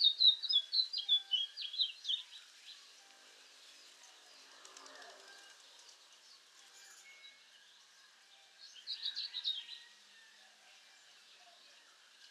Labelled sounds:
House Finch (Haemorhous mexicanus)